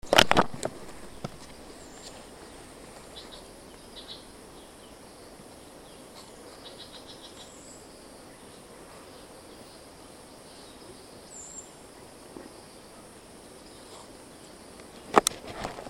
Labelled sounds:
Solomons Monarch (Symposiachrus barbatus)
- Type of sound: call
- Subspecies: barbatus
- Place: Panguna, Bougainville Island, Solomon Islands, Papua New Guinea
- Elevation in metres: 900
- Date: 2011-08-28
- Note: A bit faint, typical harsh monarchine scold, harsher than Bougainville Monarch